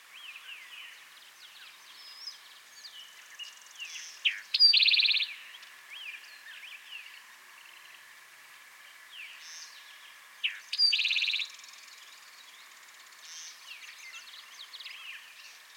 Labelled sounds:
Eastern Towhee (Pipilo erythrophthalmus)